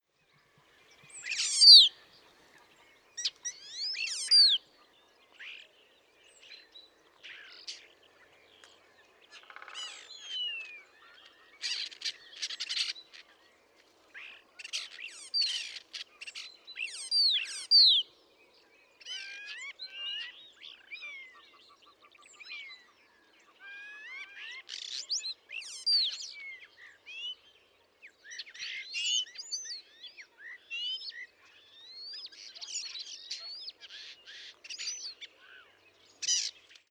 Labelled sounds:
Common Starling (Sturnus vulgaris)
- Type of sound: mimicry/imitation, song
- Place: Angarnsjöängen, Angarn, Uppland, Sweden
- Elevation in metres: 30
- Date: 2020-04-10 05:54
- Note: Recorded: - song, squeaky whistles and elements of mimickry: - squeaky whistle, tsüüü, at 0:01.2, 0:03.6 and 0:16.7 - drawn-out and bent whistle, tseeoouh, at 0:09.6 - mimickry (?), some kind of alarm-call, at 0:11.6 and 0:14.7 - mimickry, Common Buzzard, Buteo buteo, call, piiiyay, at 0:20.8 - mimickry, Northern Lapwing, Vanellus vanellus, alarm-call, pwaay-eech, at 0:18.9 and 0:23.5 - mimickry, Common Blackbird, Turdus merula or Mistle thrush, Turdus viscivorus, part of song, truitrüvu, at 0:26.3 - mimickry (?), call, at 0:31.7 and 0:33.2 - mimickry, Eurasian Jay, Garrulus glandarius, alarm-call, kschaach!, at 0:33.9 - mimickry, Arctic Tern, Sterna paradisaea, call, iii-rr, at 0:36.2 General observations: A hill with sparsely growing pine and leaf trees next to a flatland lake. A starling sings from a spruce tree. Other distinguishable species: - Great Spotted Woodpecker Dendrocopos major, drumming, at 0:09.4 (vaguely) - Red-Throated Loon (?), Gavia stellata, call, kah kah kah..., at e.g. 0:21.3 (vaguely) Sound classification and rendering: NatureGuides, 2020, Birds of Western Palearctic, AppStore Recording equipment: Dodotronic Hi-sound Stereo AOL Parabolic Microphone, Zoom H5 Recorder